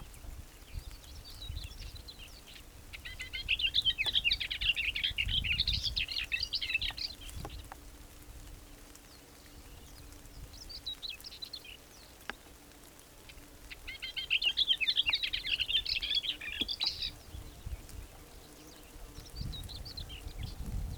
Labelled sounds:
Booted Warbler (Iduna caligata)
- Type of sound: song